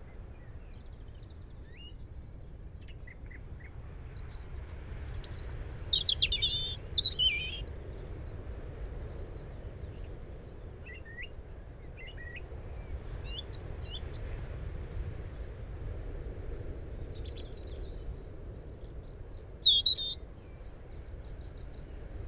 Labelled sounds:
European Robin (Erithacus rubecula)
- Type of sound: song